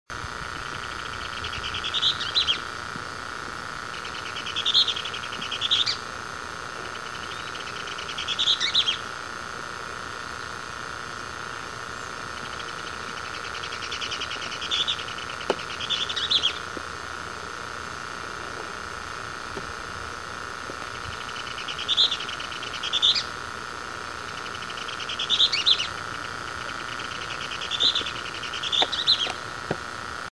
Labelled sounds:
Mouse-colored Tyrannulet (Phaeomyias murina)
- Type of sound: song
- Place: Estacao Ecologica de Jatai - Luis Antonio, Sao Paulo State, Brazil
- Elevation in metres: 651